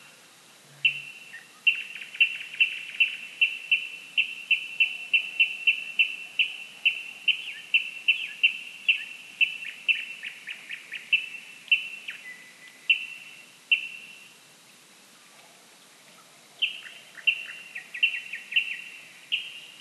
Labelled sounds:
Water Rail (Rallus aquaticus)
- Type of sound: song